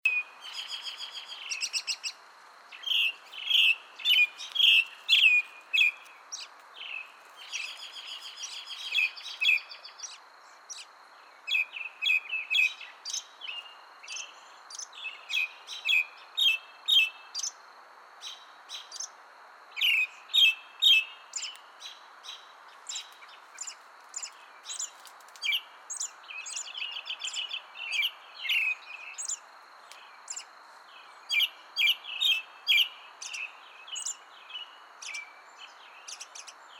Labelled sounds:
American Robin (Turdus migratorius)
- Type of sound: call, song
- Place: Baton Rouge, East B. R. Parish, LA, United States
- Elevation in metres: 20
- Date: 2012-03-11 03:15
- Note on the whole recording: Natural vocalizations from a group of about 20+ individuals perched in trees around a sodium street light, singing, then calling (after several Zenaida macroura flushed out). Probably not local breeders